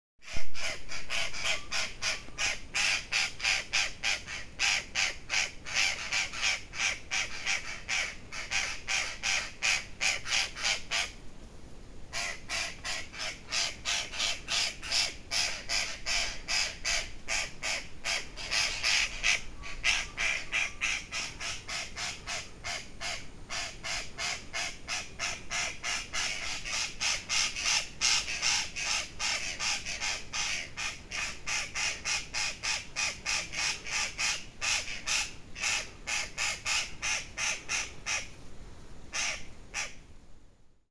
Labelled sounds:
Purplish Jay (Cyanocorax cyanomelas)
- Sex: female, male
- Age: adult
- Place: Puerto Olivares, Cordillera, Paraguay
- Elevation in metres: 80
- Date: 2023-07-24 14:00